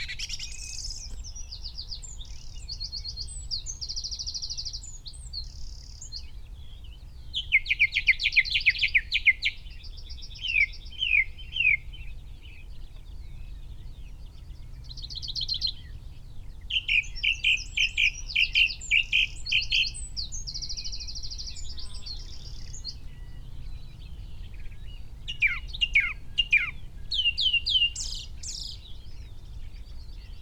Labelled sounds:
Song Thrush (Turdus philomelos)
- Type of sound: song